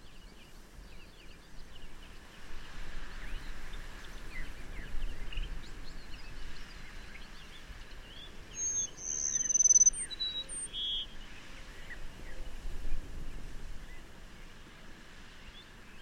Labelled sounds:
Cassin's Sparrow (Peucaea cassinii)
- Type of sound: song